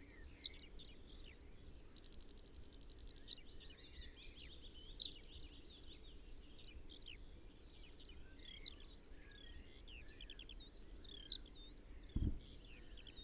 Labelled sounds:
Western Yellow Wagtail (Motacilla flava)